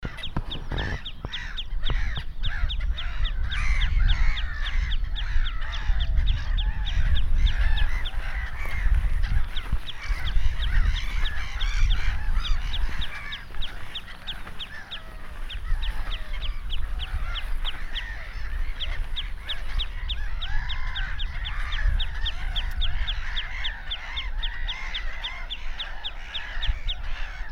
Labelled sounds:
Wood Sandpiper (Tringa glareola)
- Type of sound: alarm call
- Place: Gmina Dobre Miasto (near Orzechowo), olsztyński, warmińsko-mazurskie, Poland
- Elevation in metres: 90
- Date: 2019-05-11 09:00